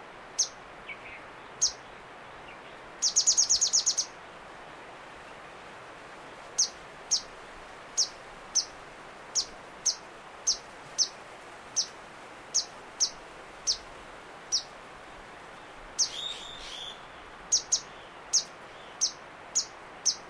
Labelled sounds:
Grey-headed Canary-flycatcher (Culicicapa ceylonensis)
- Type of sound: call